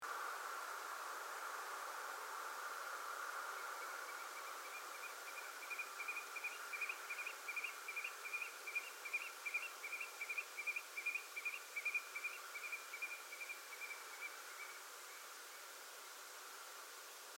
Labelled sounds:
Eurasian Stone-curlew (Burhinus oedicnemus)
- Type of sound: song
- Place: Lunel, Hérault, Occitanie, France
- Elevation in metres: 10
- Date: 2020-11-06 23:41